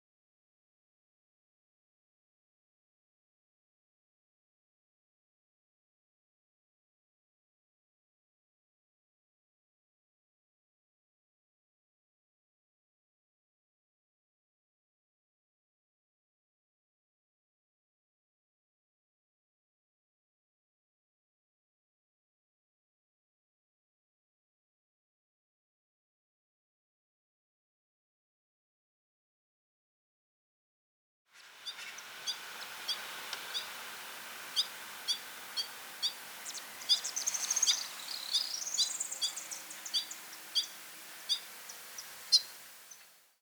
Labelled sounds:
Red-backed Sierra Finch (Idiopsar dorsalis)
- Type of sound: call
- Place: Vado del rio Putana - Región de Antofagasta, Chile
- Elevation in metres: 4200
- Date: 2019-04-03 07:30